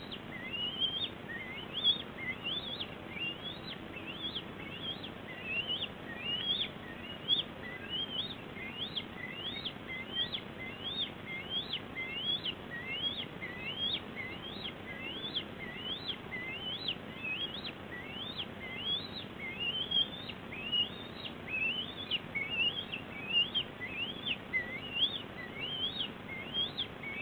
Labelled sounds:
Crested Honey Buzzard (Pernis ptilorhynchus)
- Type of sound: begging call